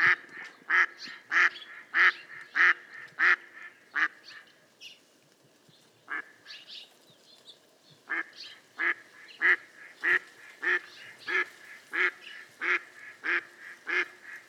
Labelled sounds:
Mexican Duck (Anas diazi)
- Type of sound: call